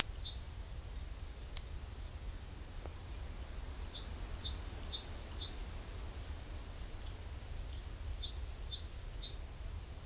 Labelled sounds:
Forest Wagtail (Dendronanthus indicus)
- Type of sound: song
- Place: Happy Island, Hebei, China
- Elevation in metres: 0
- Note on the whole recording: Song from a migrant male